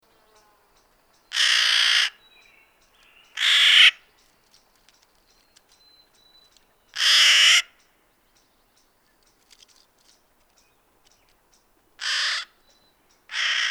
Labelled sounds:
Clark's Nutcracker (Nucifraga columbiana)
- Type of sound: call
- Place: Black Mountain, Conejos Co., Colorado, United States
- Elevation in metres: 3250
- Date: 2012-06-30 07:30
- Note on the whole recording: natural vocalization from a bird that was part of a group of 15-20, feeding on seeding Bristlecone pines. Most of the group was silent, but occasionally a bird would break out into a series of calls like this